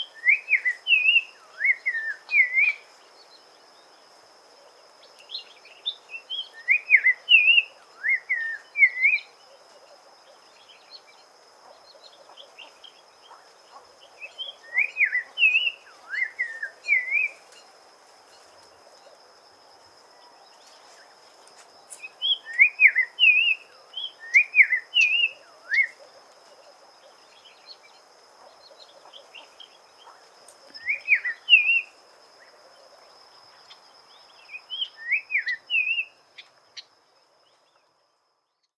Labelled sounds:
Black-crowned Tchagra (Tchagra senegalus)
- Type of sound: song